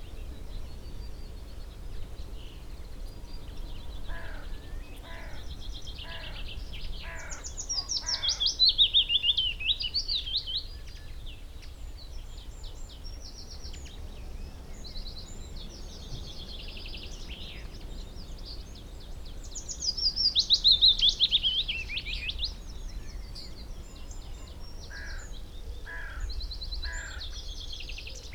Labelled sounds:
Willow Warbler (Phylloscopus trochilus)
- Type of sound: song